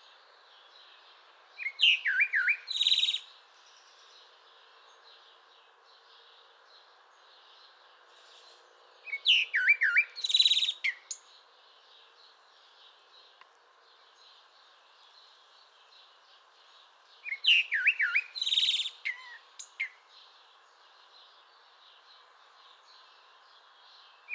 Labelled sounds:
Blue Mockingbird (Melanotis caerulescens)
- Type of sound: song